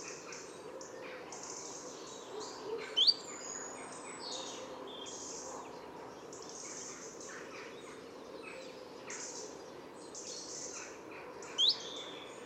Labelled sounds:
Common Chiffchaff (Phylloscopus collybita)